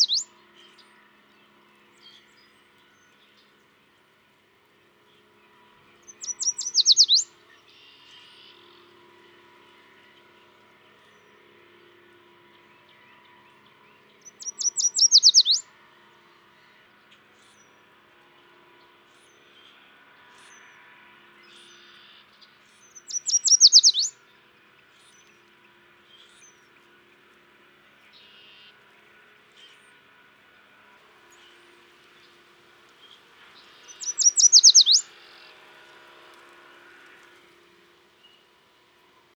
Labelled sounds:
American Yellow Warbler (Setophaga aestiva)
- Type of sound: song